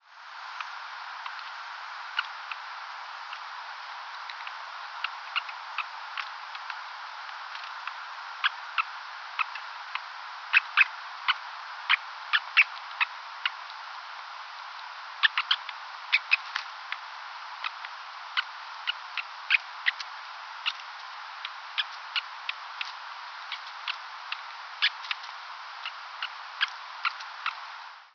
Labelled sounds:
Crag Chilia (Ochetorhynchus melanurus)
- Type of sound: call
- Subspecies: melanurus
- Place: Quebrada Perro Muerto, Santiago, Región Metropolitana, Chile
- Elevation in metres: 1700
- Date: 2017-07-30 10:00
- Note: Firstly the bird was listened inside a patch of bushes. When I got closer, the bird came to me without any fear. It was singing this low chatters sounds meanwhile it was jumping in the branches of the bushes